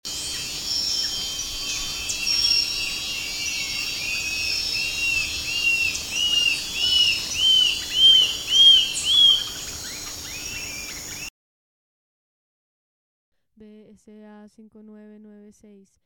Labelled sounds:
Grey Antwren (Myrmotherula menetriesii)
- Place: PNN Chiribiquete, cunaré- Amú, Colombia
- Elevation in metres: 350
- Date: 2001-01-02